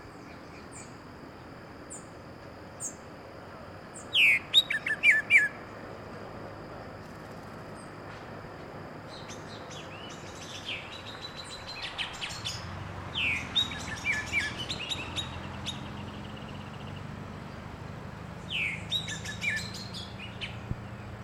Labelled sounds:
Blue-grey Saltator (Saltator coerulescens)